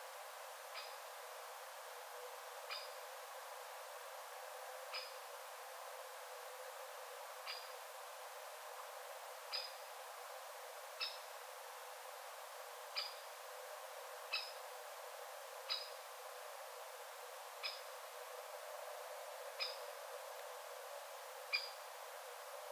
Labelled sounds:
Great Spotted Woodpecker (Dendrocopos major)
- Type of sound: alarm call